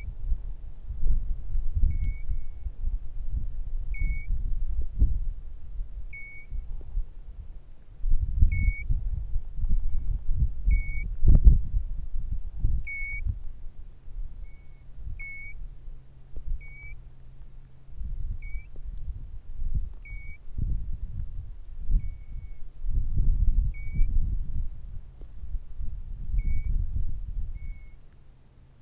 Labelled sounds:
European Golden Plover (Pluvialis apricaria)
- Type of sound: alarm call